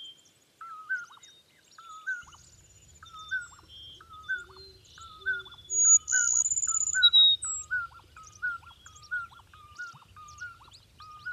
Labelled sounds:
Common Poorwill (Phalaenoptilus nuttallii)
- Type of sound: song